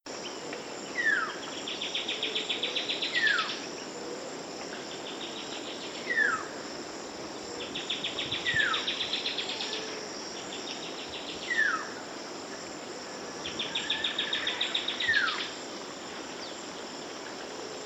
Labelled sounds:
Little Cuckoo (Coccycua minuta)
- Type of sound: call
- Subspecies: gracilis
- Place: Majagual, Esmeraldas, Ecuador
- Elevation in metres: 0
- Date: 2013-06-04 07:00